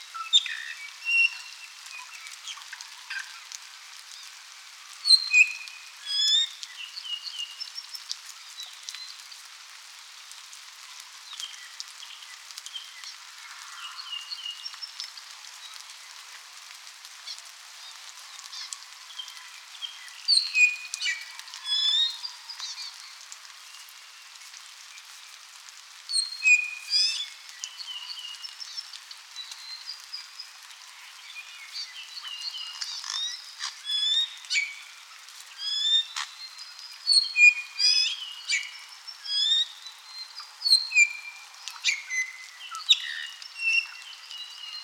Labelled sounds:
Iiwi (Drepanis coccinea)
- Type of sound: song